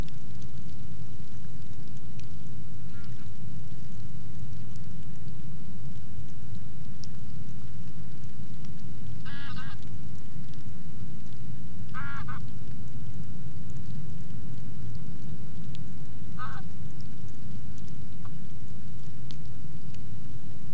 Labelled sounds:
Greylag Goose (Anser anser)
- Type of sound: nocturnal flight call
- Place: Tory Island, County Donegal, County Donegal, Ireland
- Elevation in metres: 10
- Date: 2021-10-16 02:00